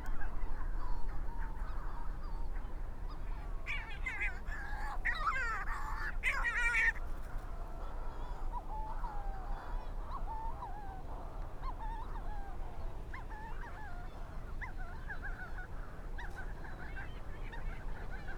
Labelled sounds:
Manx Shearwater (Puffinus puffinus)
- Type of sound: call